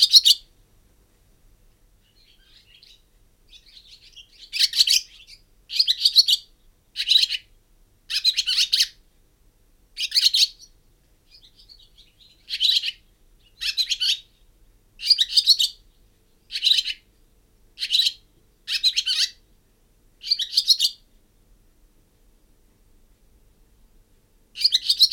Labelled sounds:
Barn Swallow (Hirundo rustica)
- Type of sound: call